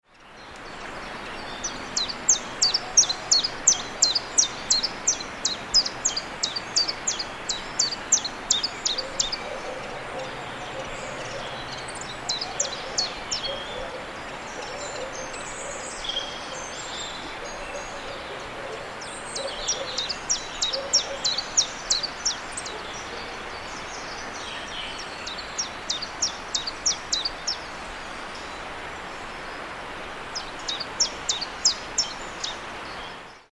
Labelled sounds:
Common Chiffchaff (Phylloscopus collybita)
- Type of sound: song
- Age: adult
- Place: Sisalde, Ames, A Coruña, Galicia, Spain
- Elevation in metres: 30
- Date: 2021-02-10 14:30
- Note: Normalize -3db, HPF 200 Hz. A male singing while it is hopping between the branches of a willow